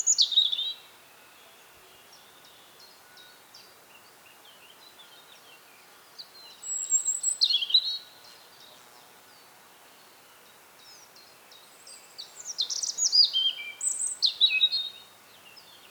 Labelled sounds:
European Robin (Erithacus rubecula)
- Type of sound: song